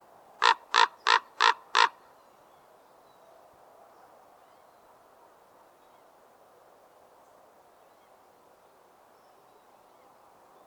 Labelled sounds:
Northern Raven (Corvus corax)
- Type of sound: flight call, song
- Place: Anza Trail south of Tubac bridge, United States
- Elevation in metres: 950
- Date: 2015-02-13 09:28
- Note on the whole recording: Seems to classify as a song, ending with flight call notes. Bird was sitting on power pole and with each note bent forward and bent shoulders outward; during each the song the throat ruff was extended. Recorded with Olympus LS 11 and Sennheiser ME 67. Noise Reduction in Audacity